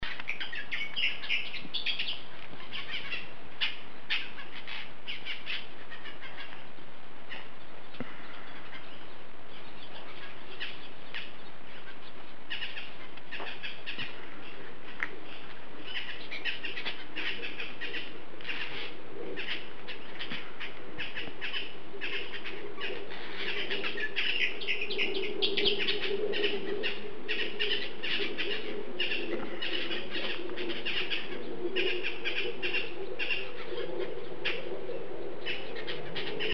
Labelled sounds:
Colombian Mountain Grackle (Macroagelaius subalaris)
- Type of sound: song
- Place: Soata (Reserva de Aves para Amazilia castaneiventris y Macroagelaius), Colombia
- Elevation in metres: 2100
- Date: 2010-11-17 08:00